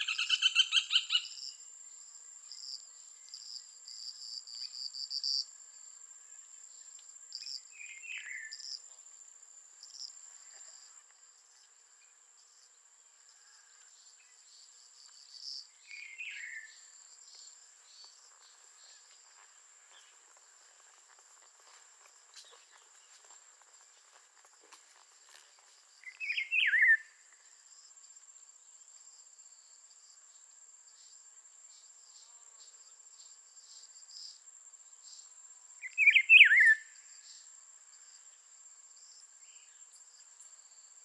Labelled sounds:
Rufous-browed Peppershrike (Cyclarhis gujanensis)
- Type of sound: song